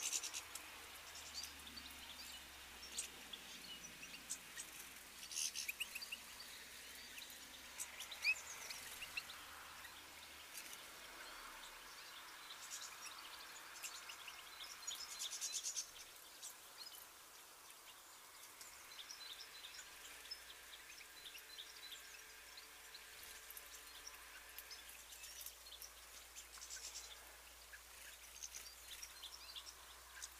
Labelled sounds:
European Goldfinch (Carduelis carduelis)